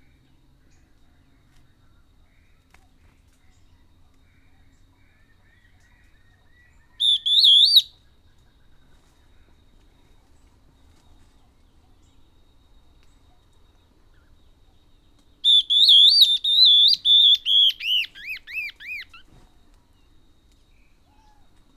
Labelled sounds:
Stripe-backed Antbird (Myrmorchilus strigilatus)
- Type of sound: song